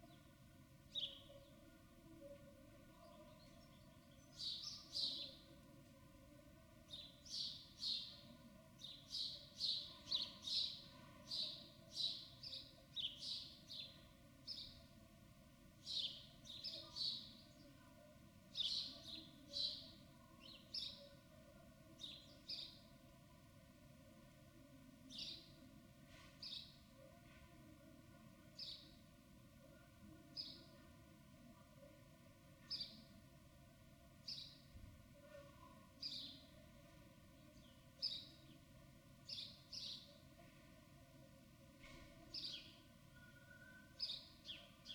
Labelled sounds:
House Sparrow (Passer domesticus)